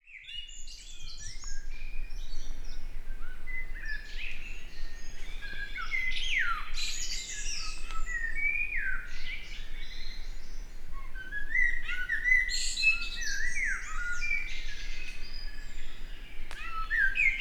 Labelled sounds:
Common Blackbird (Turdus merula)
- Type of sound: song
- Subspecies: cabrerae
- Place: Cubo la Galga B (near Llano Molino), Santa Cruz de Tenerife, Canarias, Spain
- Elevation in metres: 340
- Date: 2022-04-20 10:00